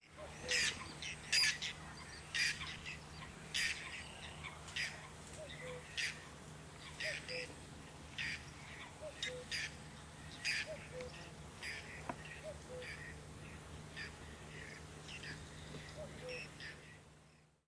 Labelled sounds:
Whiskered Tern (Chlidonias hybrida)
- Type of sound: flight call
- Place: Golubovci Urban Municipality, Podgorica Municipality, Montenegro
- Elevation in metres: 10
- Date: 2018-05-07 18:00